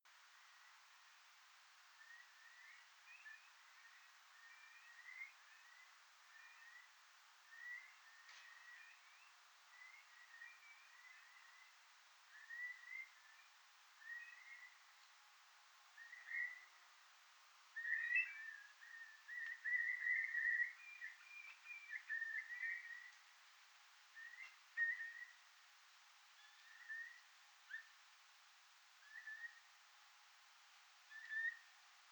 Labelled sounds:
Eurasian Curlew (Numenius arquata)
- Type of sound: flight call
- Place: Arnhem, Arnhem, Gelderland, Netherlands
- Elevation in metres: 10
- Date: 2017-09-12 05:23